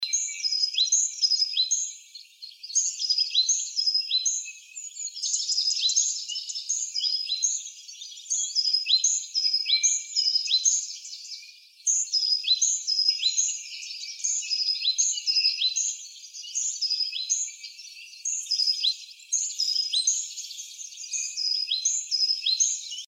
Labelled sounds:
African Blue Tit (Cyanistes teneriffae)
- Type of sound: song
- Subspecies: hedwigae
- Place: Comarca Centro (near Tejeda), Las Palmas, Canarias, Spain
- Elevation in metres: 900
- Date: 2017-02-17 7:30